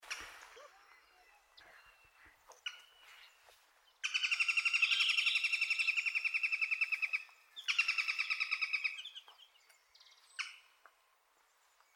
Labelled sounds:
Himalayan Flameback (Dinopium shorii)
- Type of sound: call, song
- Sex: male
- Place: Chamoli, Uttarakhand, India
- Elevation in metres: 2300
- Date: 2018-04-10 10:20